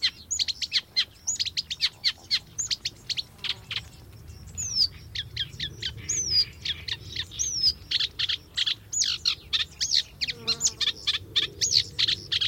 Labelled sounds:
African Reed Warbler (Acrocephalus baeticatus)
- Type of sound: song